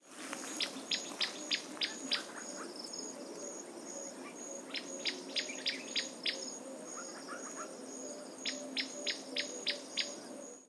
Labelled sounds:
Grey-backed Camaroptera (Camaroptera brevicaudata)
- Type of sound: call
- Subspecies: brevicaudata
- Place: Legon Botanical Garden, Accra, Ghana
- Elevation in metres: 80
- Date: 2021-11-23 07:28
- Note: After briefly seeing bird, a recently recorded vocalization was played, which brought this individual back toward the trail. Proabably an alarm or territorial call